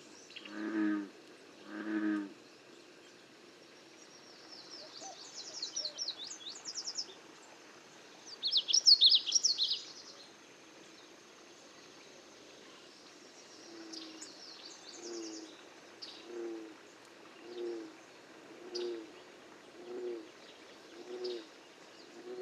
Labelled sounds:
Common Yellowthroat (Geothlypis trichas)